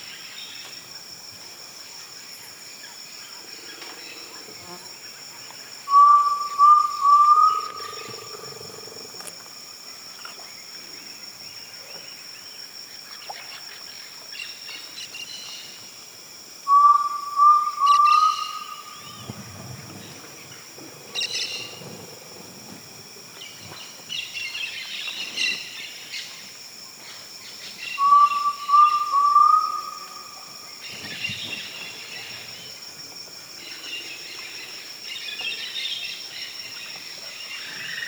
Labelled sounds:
Undulated Tinamou (Crypturellus undulatus)
- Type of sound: song